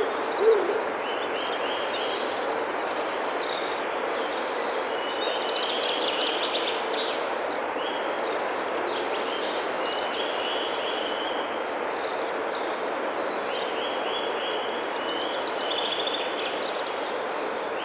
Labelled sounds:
Stock Dove (Columba oenas)
- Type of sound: song